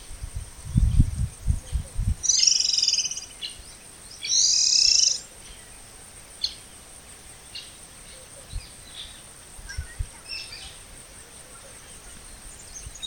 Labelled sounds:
Chestnut-bellied Starling (Lamprotornis pulcher)
- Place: University Campus, Maiduguri, Borno, Nigeria
- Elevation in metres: 340
- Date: 2020-10-29 14:30